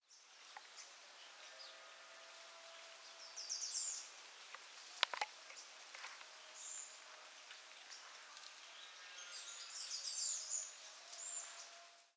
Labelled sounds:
Comoros Fody (Foudia eminentissima)
- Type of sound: call
- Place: Hetsa, Hambou, Ngazidja, Comoros
- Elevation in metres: 650
- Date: 2012-11-07 12:00